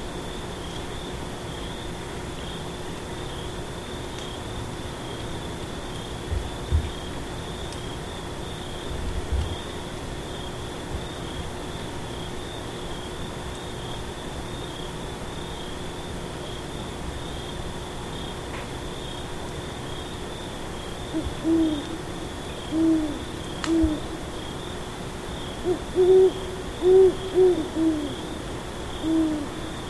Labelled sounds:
Great Horned Owl (Bubo virginianus)
- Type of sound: call